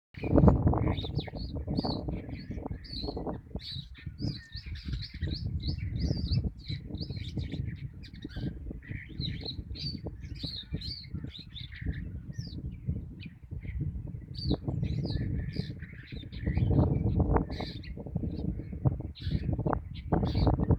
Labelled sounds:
Superb Starling (Lamprotornis superbus)
- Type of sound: call, song
- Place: kwakilusu, oloitoktok, Kenya
- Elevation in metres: 1400
- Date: 2017-06-16 10:30